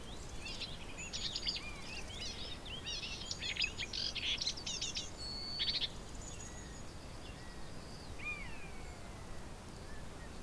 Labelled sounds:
Marsh Warbler (Acrocephalus palustris)
- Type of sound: song
- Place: Kosd, Vác District, Pest County, Hungary
- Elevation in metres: 140
- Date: 2014-06-08 07:30